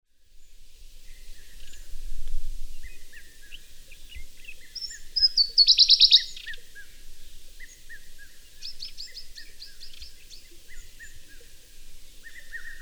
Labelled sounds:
Barratt's Warbler (Bradypterus barratti)
- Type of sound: call, song
- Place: Eweni, Champagne Castle, Drakensberg, KwaZulu-Natal, South Africa
- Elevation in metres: 1500
- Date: 2015-11-21 09:00